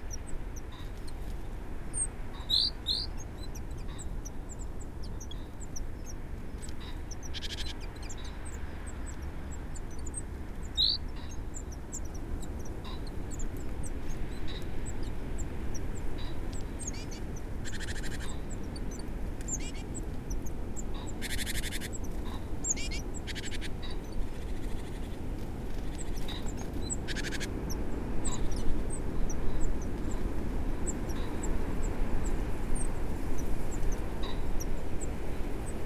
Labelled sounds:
Great Tit (Parus major)
- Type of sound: call